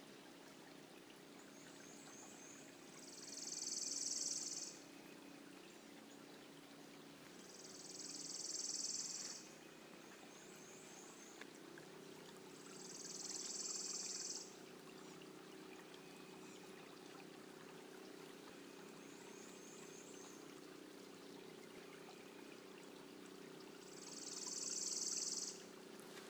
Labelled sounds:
Worm-eating Warbler (Helmitheros vermivorum)
- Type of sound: song